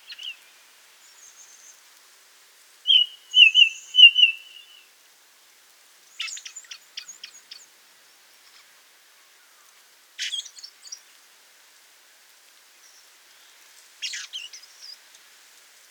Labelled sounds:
Ring Ouzel (Turdus torquatus)